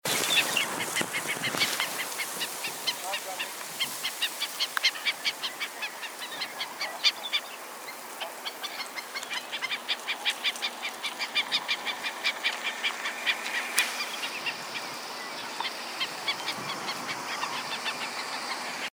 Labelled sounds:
Black-necked Stilt (Himantopus mexicanus)
- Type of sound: call
- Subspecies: knudseni
- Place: Eleele, Kauai County, Hawaii, United States
- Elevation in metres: 10
- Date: 2014-04-08 16:30
- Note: Disturbance vocalizations from adults chasing away other birds from flightless juveniles that were foraging in shallow pond. Wind